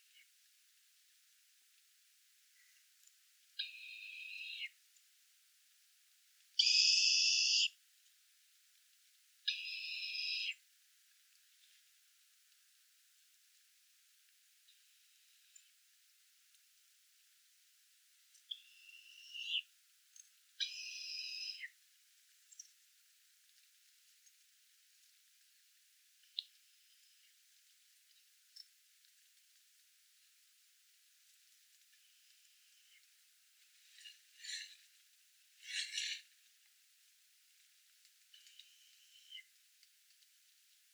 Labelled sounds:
Short-eared Owl (Asio flammeus)